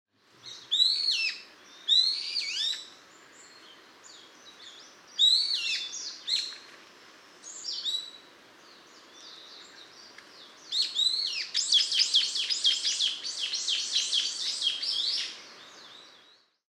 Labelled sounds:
Brown-eared Bulbul (Hypsipetes amaurotis)
- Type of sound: call
- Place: Tairo-Ike, Miyakejima, Japan
- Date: 2015-05-21 10:00